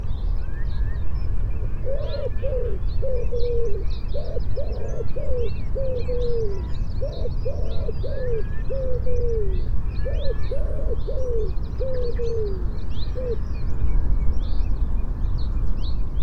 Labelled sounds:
Common Wood Pigeon (Columba palumbus)
- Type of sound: call, dawn song
- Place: Tacumshin Lake (East End), County Wexford, Ireland
- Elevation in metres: 0
- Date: 2024-02-24 08:00